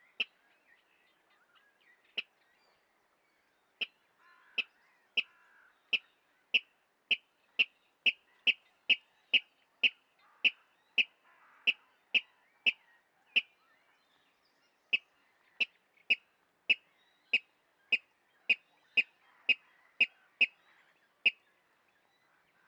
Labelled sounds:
Water Rail (Rallus aquaticus)
- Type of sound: song